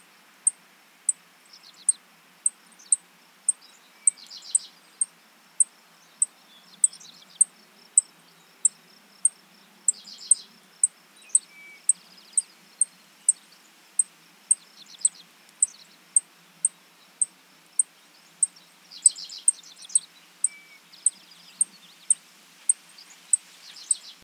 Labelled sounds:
Henslow's Sparrow (Centronyx henslowii)
- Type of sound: alarm call